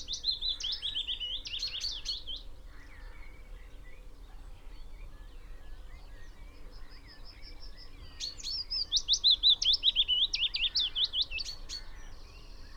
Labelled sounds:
Willow Warbler (Phylloscopus trochilus)
- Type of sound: song